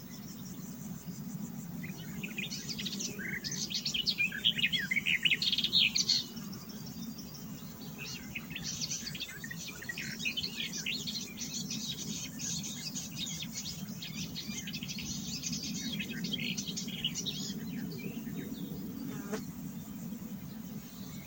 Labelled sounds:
Garden Warbler (Sylvia borin)
- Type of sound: song